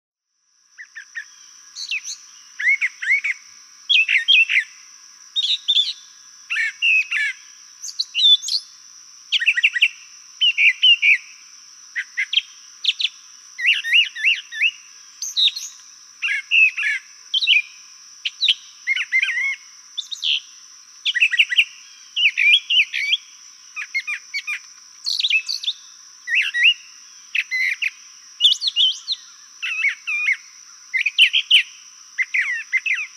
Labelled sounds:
Brown Thrasher (Toxostoma rufum)
- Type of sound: song
- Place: Cairo, GA, United States
- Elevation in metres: 60
- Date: 2003-05-18
- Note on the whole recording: A singing Brown Thrasher (Toxostoma rufum) singing from a distance of 160 feet. Recorded with a Sony MZ-R50 minidisc recorder and a Telinga Twin Science parabolic mic. Location of recording was Cairo Georgia, USA